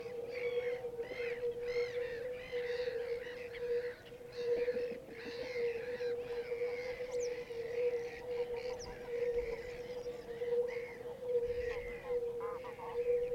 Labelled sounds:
Black-headed Gull (Chroicocephalus ridibundus)
- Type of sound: call, flight call
- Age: adult
- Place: Gmina Krzywiń (near Jerka), Powiat kościański, Wielkopolskie, Poland
- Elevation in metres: 70
- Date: 2021-05-18 17:40
- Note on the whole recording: Flooded meadows in small river valley. At least 50 birds. European fire-bellied toad in the background. Recorder Zoom H1n. No edit